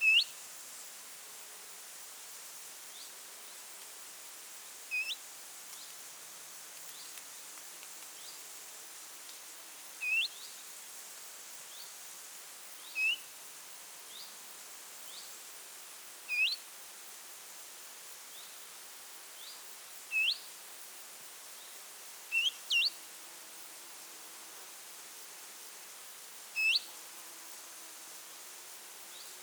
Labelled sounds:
Willow Warbler (Phylloscopus trochilus)
- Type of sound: call